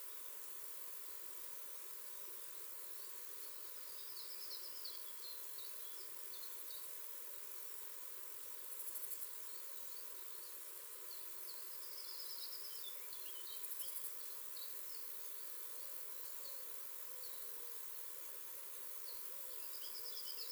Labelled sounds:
Eurasian Blackcap (Sylvia atricapilla)
- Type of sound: song